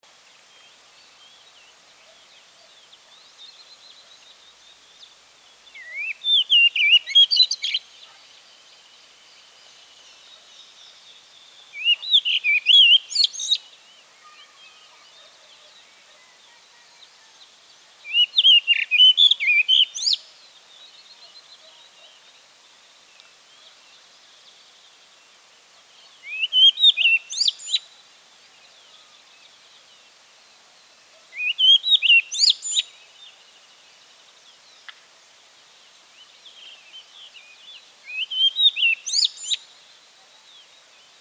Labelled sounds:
Chiguanco Thrush (Turdus chiguanco)
- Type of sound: song
- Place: Middle Cerro Tunari, Cochabamba dept., Bolivia
- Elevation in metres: 3400
- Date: 2000-02-05 09:00